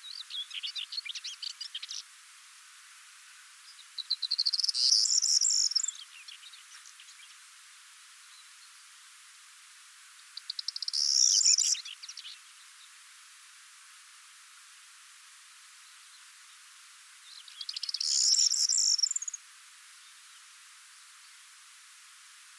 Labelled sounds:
Corn Bunting (Emberiza calandra)